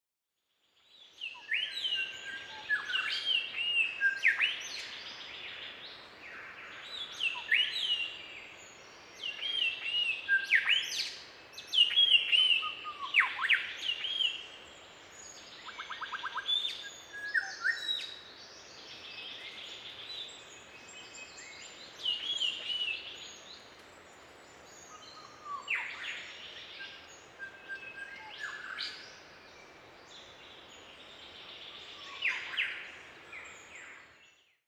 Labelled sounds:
Grey Shrikethrush (Colluricincla harmonica)
- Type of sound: song
- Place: Royal National Park, New South Wales, Australia
- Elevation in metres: 100
- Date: 2011-12-24 07:30
- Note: Two birds singing and chasing each other